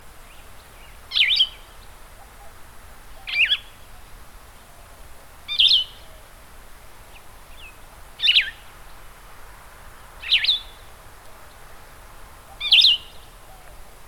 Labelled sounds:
Cassin's Vireo (Vireo cassinii)
- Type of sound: song
- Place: Garbage gulch along Highway 175, Oaxaca, Mexico
- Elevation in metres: 1500
- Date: 2001-03-22 07:00
- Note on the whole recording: ID certainty 100%. (Archiv. tape 126 side A track 26 seq. A)